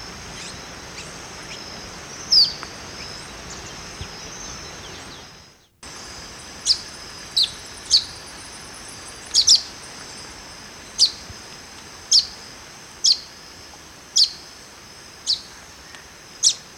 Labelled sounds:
Social Flycatcher (Myiozetetes similis)
- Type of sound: call